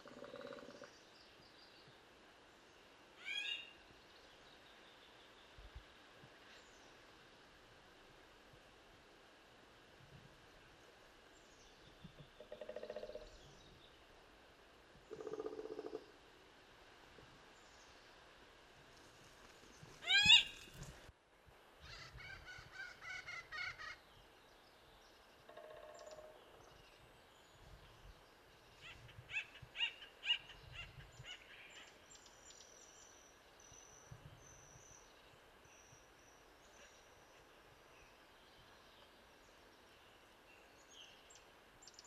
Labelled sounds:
Acorn Woodpecker (Melanerpes formicivorus)